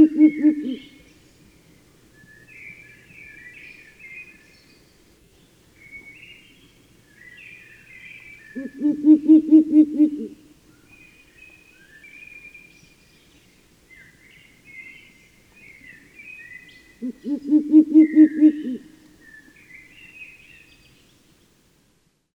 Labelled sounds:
Ural Owl (Strix uralensis)